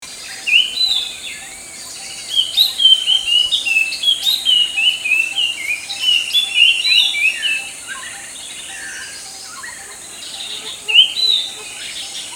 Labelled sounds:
Puff-throated Babbler (Pellorneum ruficeps)
- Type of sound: call, song
- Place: Nagla block, Thane, Maharashtra, India
- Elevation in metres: 130
- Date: 2015-05-17 10:09